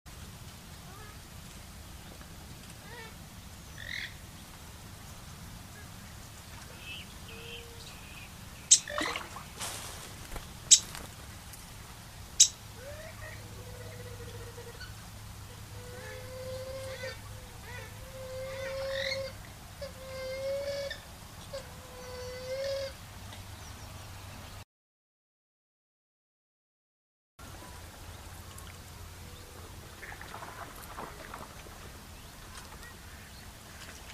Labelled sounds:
Western Swamphen (Porphyrio porphyrio)
- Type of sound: call
- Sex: female, male
- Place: brazo del este, sevilla, andalucía, Spain
- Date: 2016-01-08
- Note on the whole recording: Parte 2 de 2. Cortes tomados de varias parejas de calamón relacionándose. Grabación obtenida por audiotrampeo en un gran campo de eneas. Este paraje consiste en una serie de campos de arroz, zonas valdías, almajares, canales de irrigación con su vegetación riparia y algunas pequeñas charcas. Últimamente el eneal y carrizal están siendo sustituídos por tarays debido a la recurrente desecación del lugar y al sobrepastoreo